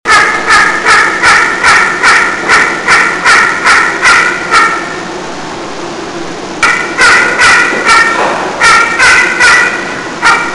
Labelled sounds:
Spanish Imperial Eagle (Aquila adalberti)
- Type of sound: imitation
- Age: adult
- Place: Montes de Toledo (near Los Yébenes), Toledo, Castilla-La Mancha, Spain
- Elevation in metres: 800
- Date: 2020-09-01 12:00